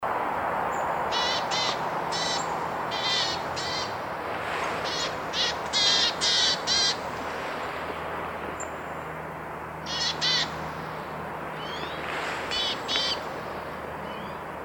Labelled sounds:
Willow Tit (Poecile montanus)
- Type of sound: call
- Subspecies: kleinschmidti
- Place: Carlecotes Ponds, South Yorkshire, England, United Kingdom
- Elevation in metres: 340
- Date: 2018-12-04 10:30